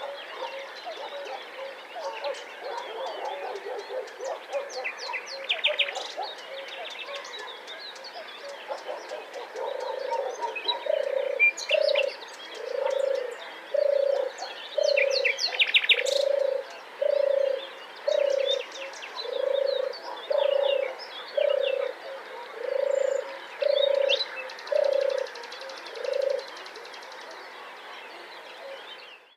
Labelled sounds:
European Turtle Dove (Streptopelia turtur)
- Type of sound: song